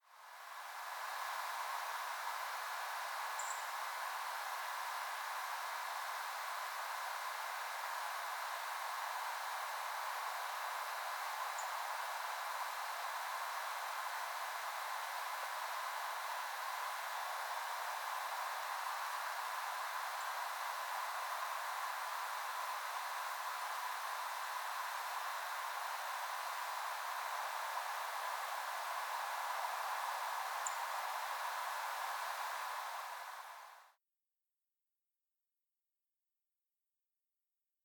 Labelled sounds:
Song Thrush (Turdus philomelos)
- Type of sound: nocturnal flight call
- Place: Stockholm, Stockholm Municipality, Stockholms län, Sweden
- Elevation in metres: 40
- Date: 2020-09-18 02:30